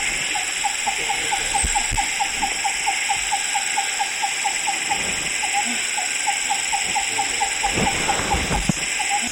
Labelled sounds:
Mountain Barbet (Psilopogon monticola)
- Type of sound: song
- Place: Bakalalan, Sarawak, Borneo, Malaysia
- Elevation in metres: 1200
- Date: 2014-11-04 11:00